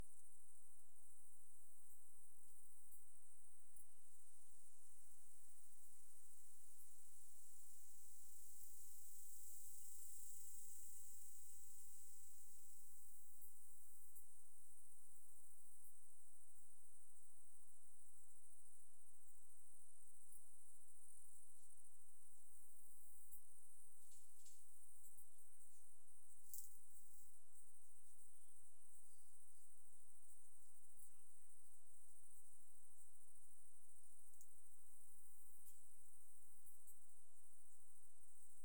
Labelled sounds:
Speckled Bush-cricket (Leptophyes punctatissima)
- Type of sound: calling song
- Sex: male
- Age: adult
- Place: Epirus, Konitsa, Greece
- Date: 2023-07-17 23:06